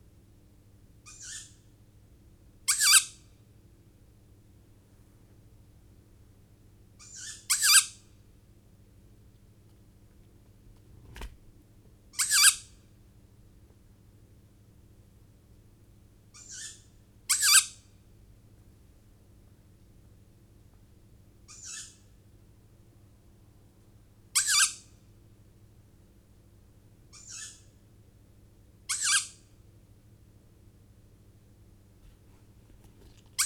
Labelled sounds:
Tawny Owl (Strix aluco)
- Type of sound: begging call